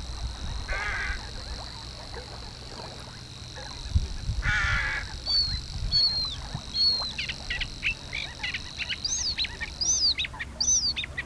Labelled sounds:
Moustached Warbler (Acrocephalus melanopogon)
- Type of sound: song